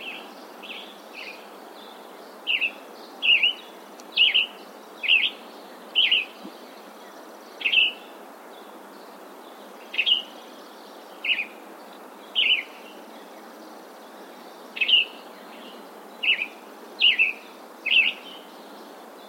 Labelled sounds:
Western Tanager (Piranga ludoviciana)
- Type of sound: dawn song